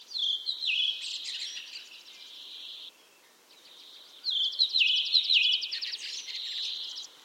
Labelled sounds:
Redwing (Turdus iliacus)
- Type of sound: song
- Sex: male
- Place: Åsen, Bardu, Troms, Norway
- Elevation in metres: 100
- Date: 2014-05-30 06:00